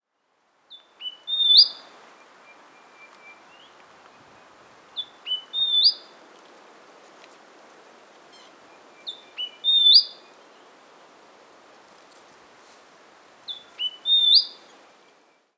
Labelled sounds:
Southern Scrub Robin (Drymodes brunneopygia)
- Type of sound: song
- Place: Whimpey's Malleefowl Sanctuary, Australia
- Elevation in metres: 200
- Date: 2009-10-03 10:00